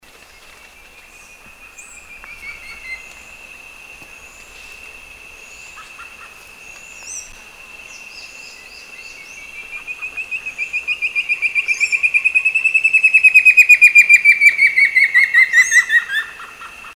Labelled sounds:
Ivory-billed Woodcreeper (Xiphorhynchus flavigaster)
- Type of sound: song
- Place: Takalik Abaj archeological site, Guatemala
- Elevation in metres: 600
- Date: 2013-03-05 14:00
- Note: Sitting on the side of a tree in the open area of the ruins. Population here is probably part of ascensor